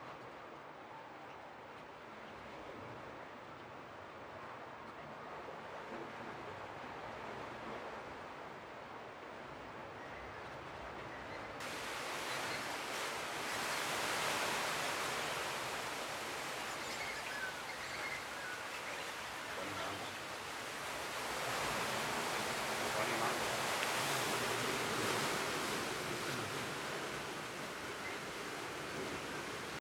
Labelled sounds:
Barolo Shearwater (Puffinus baroli)
- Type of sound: song